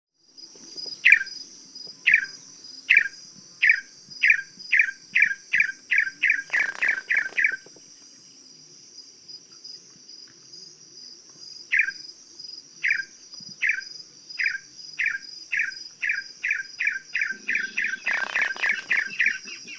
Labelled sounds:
Little Rush Warbler (Bradypterus baboecala)
- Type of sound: song
- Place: Lake Mweru around Chabilikila, Luapula province, Zambia
- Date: 2016-09-18 07:00